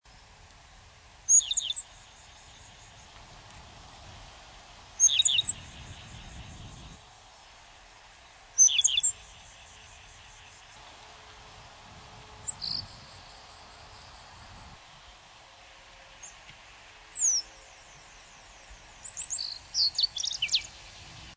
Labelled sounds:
Shiny Cowbird (Molothrus bonariensis)
- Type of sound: song
- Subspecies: bonariensis
- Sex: male
- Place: Lago Compensador, Confluencia, Neuquén, Argentina
- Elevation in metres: 340
- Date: 2005-01-10 10:00
- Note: Calls of a perched male Shiny Cowbird. A female Shiny Cowbird (silent all time) was foraging on the ground. At the end both flew away together, the male cowbird singing a very short flight song. All male vocalizations are somewhat different from those of northern Argentina